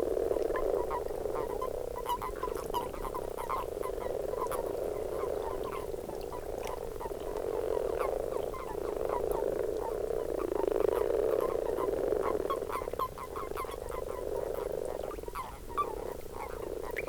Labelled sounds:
Common Frog (Rana temporaria)
- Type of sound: advertisement call